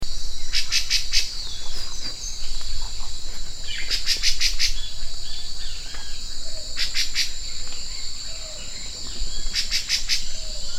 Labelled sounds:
Pale-breasted Thrush (Turdus leucomelas)
- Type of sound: call
- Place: Reserva Ecológica de Guapi Açu (REGUA), RJ, Brazil
- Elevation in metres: 30
- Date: 2014-09-19 06:19
- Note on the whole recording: Harsh scold calls from a bird close to the ground along the Yellow Trail around the main wetland pond